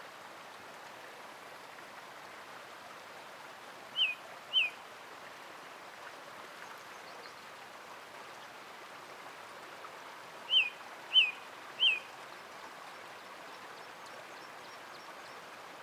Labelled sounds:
Ring Ouzel (Turdus torquatus)
- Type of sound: song